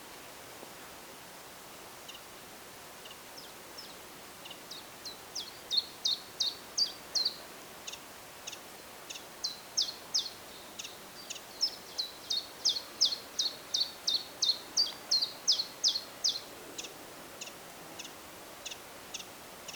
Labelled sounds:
Common Chiffchaff (Phylloscopus collybita)
- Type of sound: song